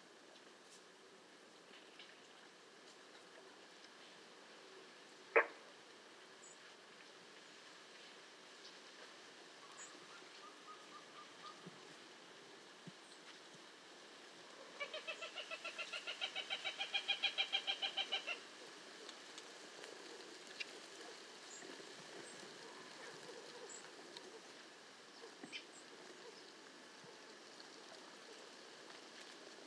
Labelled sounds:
Cooper's Hawk (Accipiter cooperii)
- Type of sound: call